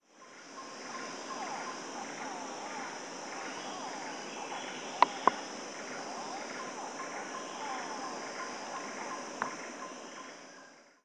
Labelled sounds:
Large Green Pigeon (Treron capellei)
- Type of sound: call
- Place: Seribu Riam, Murung Raya, Central Kalimantan, Indonesia
- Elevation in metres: 200
- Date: 2014-02-24 17:30